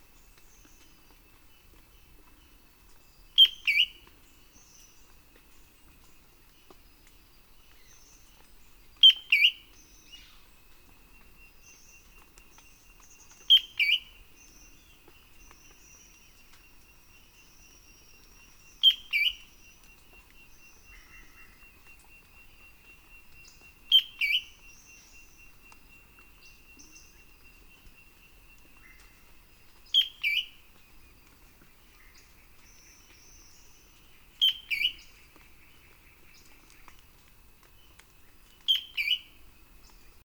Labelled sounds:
Ferruginous Antbird (Drymophila ferruginea)
- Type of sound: song